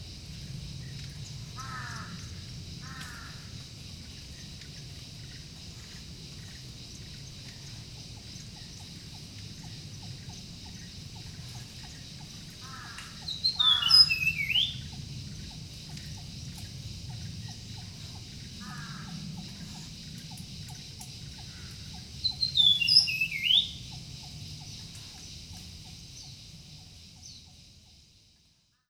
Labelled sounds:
Mountain Fulvetta (Alcippe peracensis)
- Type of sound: song